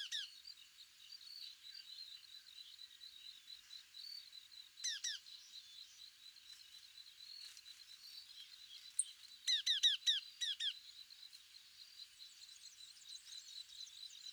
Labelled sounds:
Rufous-crowned Sparrow (Aimophila ruficeps)
- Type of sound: alarm call